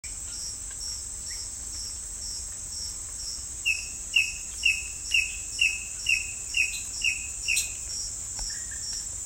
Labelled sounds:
Bamboo Antshrike (Cymbilaimus sanctaemariae)
- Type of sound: song
- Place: Centro de Investigación y Conservación de Río Los Amigos (CICRA), Peru
- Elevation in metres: 260
- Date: 2018-05-30 08:00